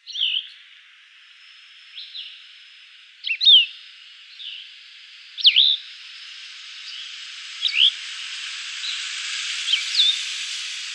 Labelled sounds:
Cassin's Vireo (Vireo cassinii)
- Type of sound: song